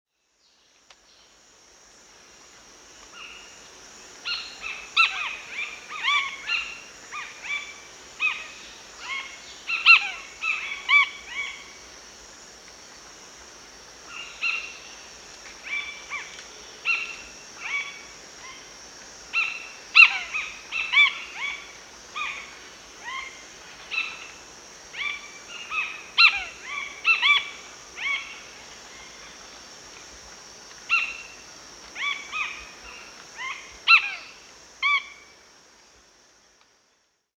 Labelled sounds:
Plain-crowned Spinetail (Synallaxis gujanensis)
- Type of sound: call
- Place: Rio Amazon, Loreto, Peru
- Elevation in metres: 100